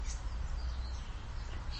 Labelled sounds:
Common Whitethroat (Curruca communis)
- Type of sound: song
- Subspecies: communis
- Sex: male
- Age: adult
- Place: Gmina Kęty (near Kęty), Powiat oświęcimski, Małopolskie, Poland
- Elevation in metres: 280
- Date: 2021-05-19 13:20
- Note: bushes by the railway line in a park